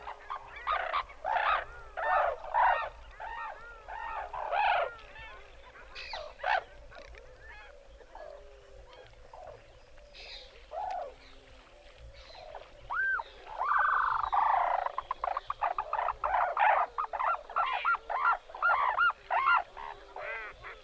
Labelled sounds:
Sarus Crane (Antigone antigone)
- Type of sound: call
- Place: Bharatpur, Rajasthan, India
- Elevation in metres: 180